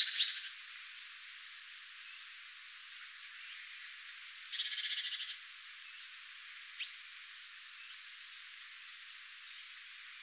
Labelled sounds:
Common Chaffinch (Fringilla coelebs)